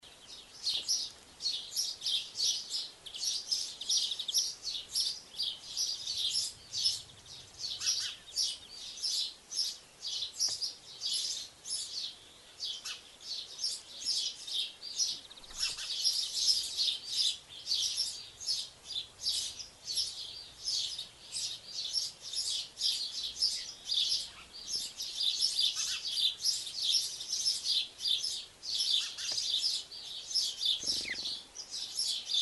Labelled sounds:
House Sparrow (Passer domesticus)
- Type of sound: alarm call, begging call, call, flight call
- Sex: female, male
- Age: juvenile
- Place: cerca del pantano de la minilla, sevilla, andalucía, Spain
- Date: 2016-06-02
- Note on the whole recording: Parte 31 de 31. Una jornada en una colonia de cría de gorrión común ubicada en el puente que cruza un pequeño arroyo en el campo cerca de una explotación de ganado vacuno. Junto a los gorriones se oyen en segundo plano las especies forestales que comparten este hábitat y también el macho residente de ruiseñor común que vive en la orilla del este arroyo. De vez en cuándo algún depredador hace que todas las aves de la zona prorrumpan en llamadas de alarma. Algún mugido esporádico denota la cercanía de las vacas de esta explotación